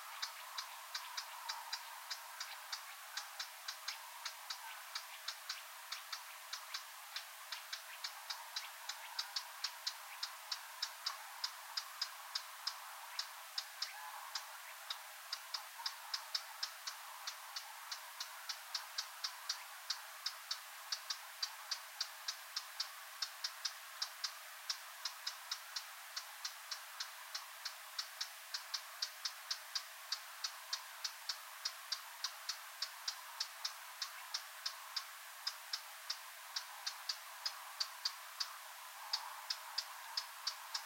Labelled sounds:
Eurasian Blackcap (Sylvia atricapilla)
- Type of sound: alarm call